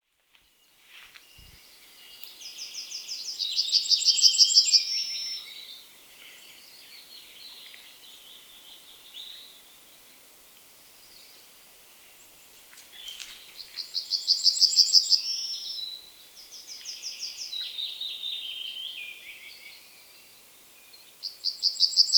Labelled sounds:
Yellowhammer (Emberiza citrinella)
- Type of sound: song
- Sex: male
- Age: adult
- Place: Vinderup, Holstebro Municipality, Central Denmark Region, Denmark
- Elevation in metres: 60
- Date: 2022-06-04 17:05